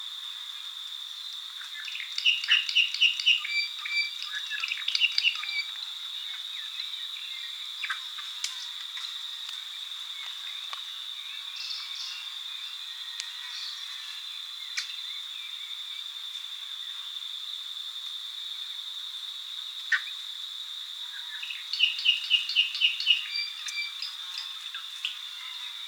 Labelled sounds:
Apapane (Himatione sanguinea)
- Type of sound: song
- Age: adult
- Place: Kauai (near Hanapepe), Kauai County, Hawaii, United States
- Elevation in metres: 1300
- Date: 2019-10-08 07:01